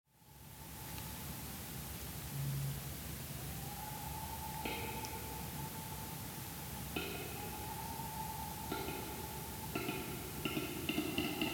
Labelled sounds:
Western Capercaillie (Tetrao urogallus)
- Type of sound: song
- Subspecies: crassirostris
- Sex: male
- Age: adult
- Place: Gmina Augustów (near Augustów), augustowski, podlaskie, Poland
- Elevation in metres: 120
- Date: 2021-04-04 06:00